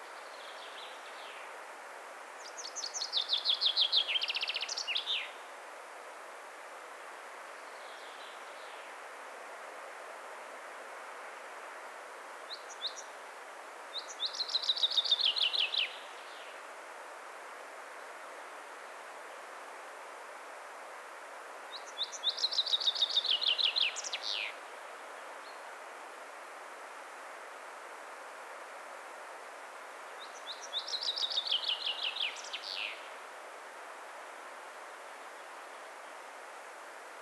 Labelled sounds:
Common Chaffinch (Fringilla coelebs)
- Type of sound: song